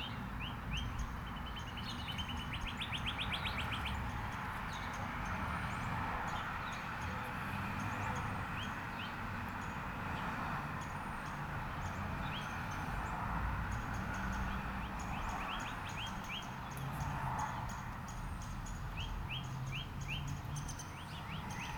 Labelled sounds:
Northern Cardinal (Cardinalis cardinalis)